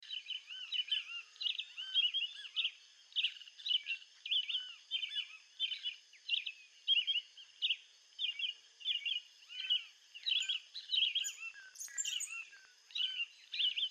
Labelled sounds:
Black-billed Thrush (Turdus ignobilis)
- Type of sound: song
- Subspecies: debilis
- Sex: male
- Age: adult
- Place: Barba Azul Nature Reserve, Beni, Bolivia
- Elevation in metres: 150
- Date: 2021-11-14 05:31
- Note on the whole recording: not seen; sounds more like Black-billed than Pale-breasted to me, but my confidence in thrush songs is low after struggles several times several places on this trip!